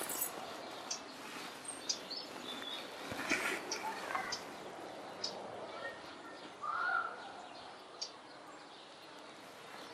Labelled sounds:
Dusky Warbler (Phylloscopus fuscatus)
- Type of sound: call
- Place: Castricum, Castricum, Noord-Holland, Netherlands
- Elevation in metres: 0
- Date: 2020-11-09 16:00